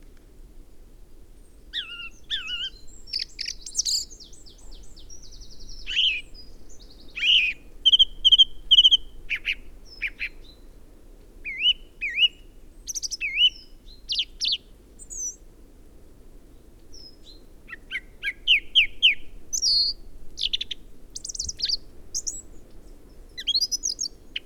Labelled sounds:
Song Thrush (Turdus philomelos)
- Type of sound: song
- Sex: male
- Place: Ryedale District (near Helperthorpe), North Yorkshire, England, United Kingdom
- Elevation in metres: 80
- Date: 2012-03-03 07:05
- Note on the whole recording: Song thrush soundscape ... not filtered ... parabolic ... then fades to some passing long-tailed tits